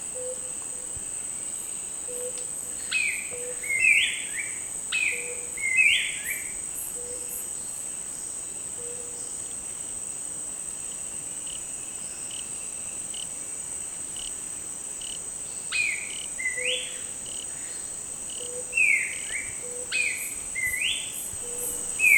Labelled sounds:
Varzea Schiffornis (Schiffornis major)
- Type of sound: call
- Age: adult
- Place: Tierra Blanca, Loreto, Peru
- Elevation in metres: 170
- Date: 2013-06-15 11:00